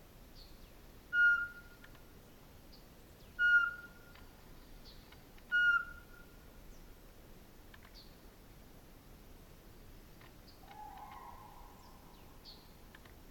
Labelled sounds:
Eurasian Pygmy Owl (Glaucidium passerinum)